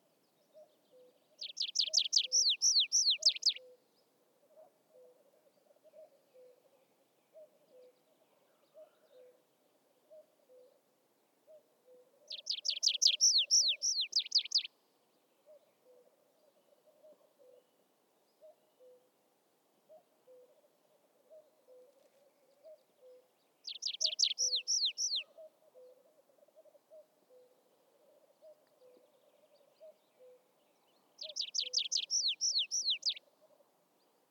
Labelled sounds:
Tree Pipit (Anthus trivialis)
- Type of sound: song
- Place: Kniptjärn, Falun, Sweden
- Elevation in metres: 240
- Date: 2014-05-17 05:42
- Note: Song from the top of a pine at the edge of the forest